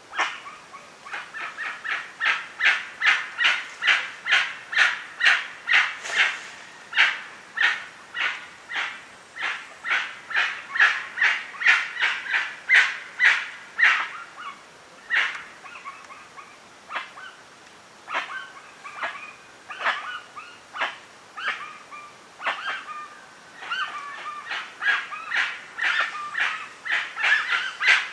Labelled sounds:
Yungas Guan (Penelope bridgesi)